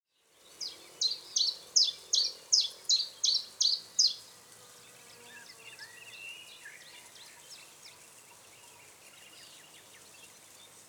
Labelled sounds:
Common Chiffchaff (Phylloscopus collybita)
- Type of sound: song
- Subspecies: menzbieri
- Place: Darkesh, Maneh Va Samalqan, North Khorasan Province, Iran
- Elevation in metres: 1400
- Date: 2022-04-29 17:10